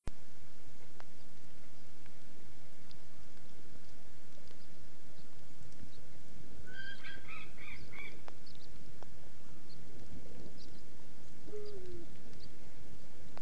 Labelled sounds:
Eurasian Eagle-Owl (Bubo bubo)
- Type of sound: call
- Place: Rødøy, Nordland, Norway
- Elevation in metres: 100
- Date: 2019-08-31 21:00